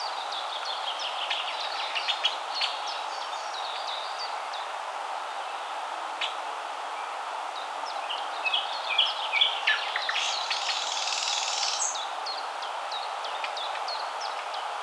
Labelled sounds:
Thrush Nightingale (Luscinia luscinia)
- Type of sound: song
- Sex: male
- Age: adult
- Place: Port (near Nizhnij Novgorod), Nizhny Novgorod Urban Okrug, Nizhegorodskaya oblast', Russian Federation
- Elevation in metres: 100
- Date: 2020-05-17 14:17
- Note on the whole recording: in a deciduous forest on a slope of the high bank of the river